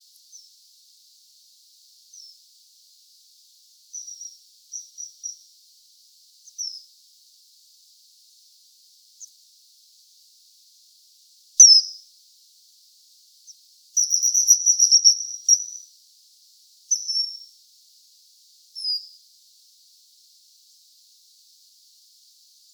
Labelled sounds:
Common Kingfisher (Alcedo atthis)
- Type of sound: call
- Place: Augsburg, Lech km 47, 0--km 50, 4, Germany
- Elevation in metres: 500
- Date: 2013-10-01 08:00
- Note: in a backwater of river Lech km: 50,3 -....sound was trapped